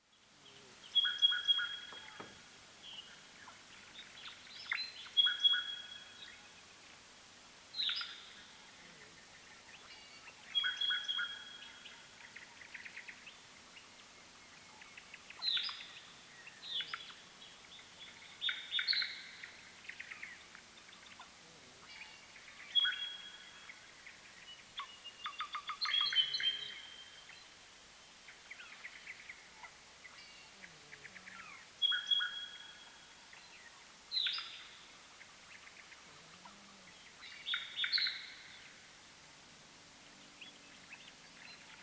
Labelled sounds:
White-fronted Honeyeater (Purnella albifrons)
- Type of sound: song
- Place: Nombinnie Nature Reserve, Euabalong, New South Wales, Australia
- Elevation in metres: 160
- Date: 2013-10-11 05:30
- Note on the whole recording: Pre-dawn song